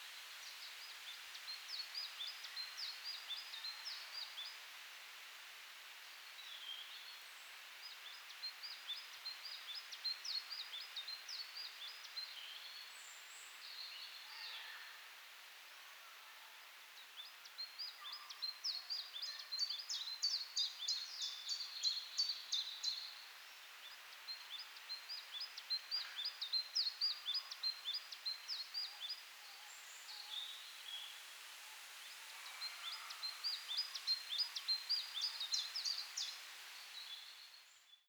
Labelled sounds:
Common Chiffchaff (Phylloscopus collybita)
- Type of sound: song